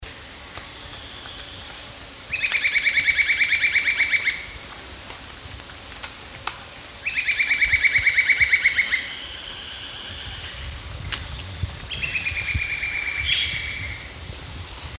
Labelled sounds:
Black-banded Woodcreeper (Dendrocolaptes picumnus)
- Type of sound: call
- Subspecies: validus
- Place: Sucumbíos: 'Sacha Lodge', n bank Río Napo, Ecuador
- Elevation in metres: 230
- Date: 1994-12-28 11:30